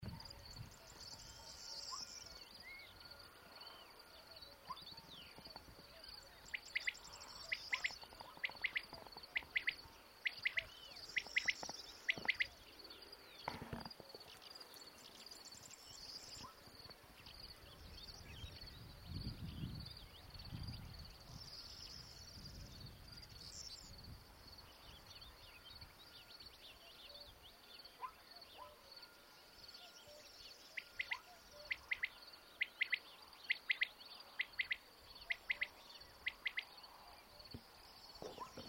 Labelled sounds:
Common Quail (Coturnix coturnix)
- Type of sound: song
- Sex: male
- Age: adult
- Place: Sierra de Béjar (near Valdehijaderos), Salamanca, Castilla y León, Spain
- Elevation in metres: 750
- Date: 2021-05-13 10:00
- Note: Se trata de una grabación en un campo abierto, salpicado de algún fresno, dedicado fundamentalmente a la ganadería. Es un macho de Codorniz común (Coturnix coturnix) al que no consigo ver por la altura de la hierba. Aparte de la Codorniz, también se escucha un Escribano triguero (Emberiza calandra), a lo lejos se escucha un Cuco común (Cuculus canorus) y débilmente una Cogujada común (Galerida cristata)